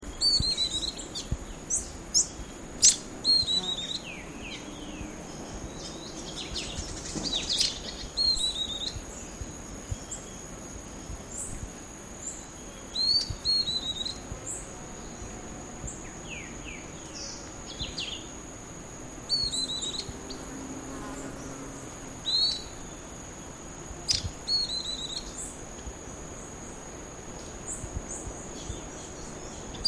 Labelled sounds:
Brown-capped Tyrannulet (Ornithion brunneicapillus)
- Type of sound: song
- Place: Old Gamboa Road, Panama Province, Panama
- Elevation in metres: 100
- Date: 2008-02-21 11:00